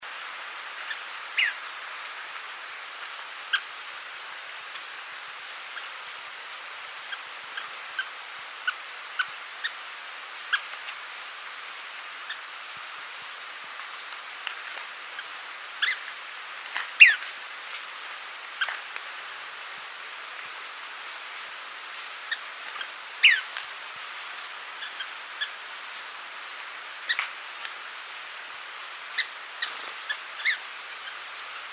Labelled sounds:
Black-capped Piprites (Piprites pileata)
- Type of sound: call
- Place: Itatiaia NP, RJ, Brazil
- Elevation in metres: 1900
- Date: 2005-05-22 11:30